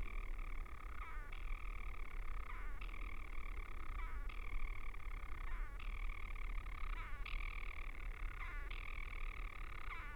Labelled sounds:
European Storm Petrel (Hydrobates pelagicus)
- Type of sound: song